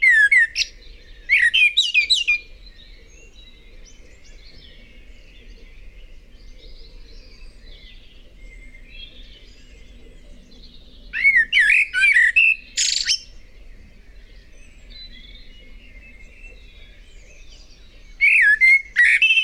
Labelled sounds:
Common Blackbird (Turdus merula)
- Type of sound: song